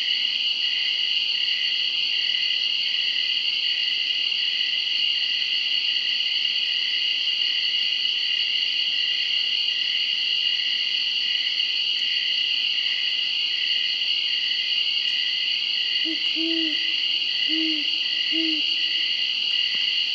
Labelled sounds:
Great Horned Owl (Bubo virginianus)
- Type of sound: call